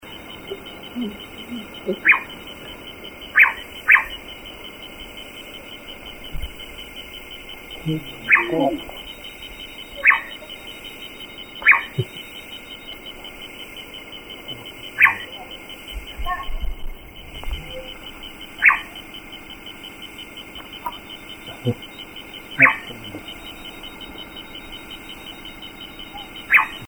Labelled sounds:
Mees's Nightjar (Caprimulgus meesi)
- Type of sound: call
- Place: Sumba - forest patch km 51, Indonesia
- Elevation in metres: 650
- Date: 2015-06-16 19:00